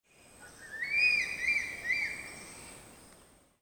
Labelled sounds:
Crested Serpent Eagle (Spilornis cheela)
- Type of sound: song
- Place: Ernakulam, Kerala, India
- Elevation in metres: 70
- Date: 2014-12-03 10:30